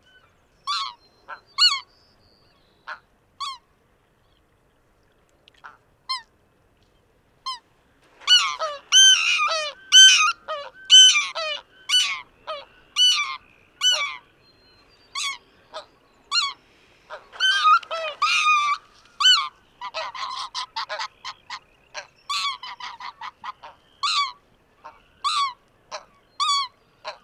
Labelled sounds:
Greater White-fronted Goose (Anser albifrons)
- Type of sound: call